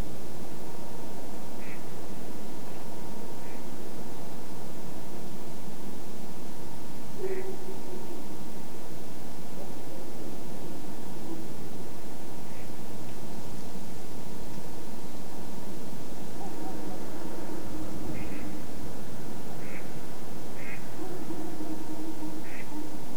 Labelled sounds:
Mallard (Anas platyrhynchos)
- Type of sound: nocturnal flight call